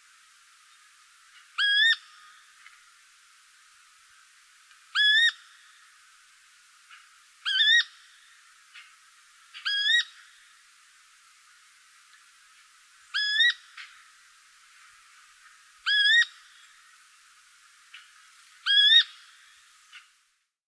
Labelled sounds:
Rufous Spinetail (Synallaxis unirufa)